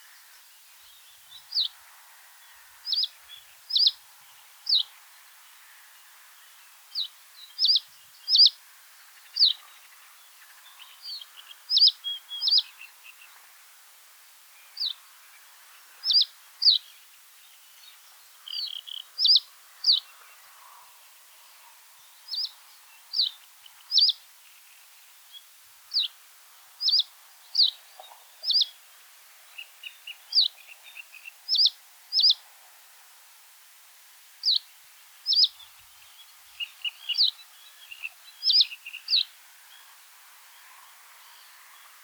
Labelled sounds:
Common Reed Bunting (Emberiza schoeniclus)
- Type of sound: call